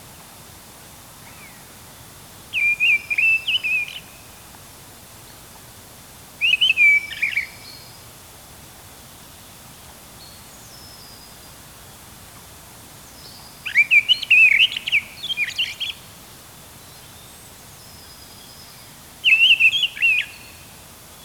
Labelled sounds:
Mistle Thrush (Turdus viscivorus)
- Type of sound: song